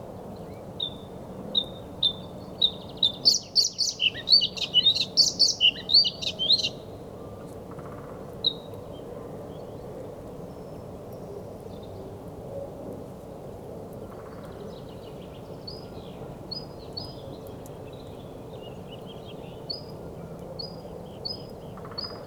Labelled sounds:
Bluethroat (Luscinia svecica)
- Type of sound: song